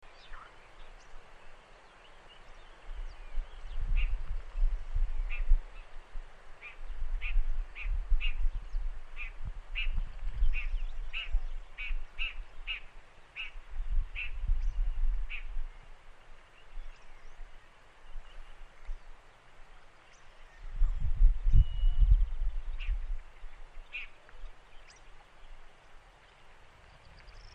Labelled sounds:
Red-backed Shrike (Lanius collurio)
- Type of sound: call
- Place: Tourém, Montalegre, Vila Real, Portugal
- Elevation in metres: 900
- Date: 2016-05-29 11:40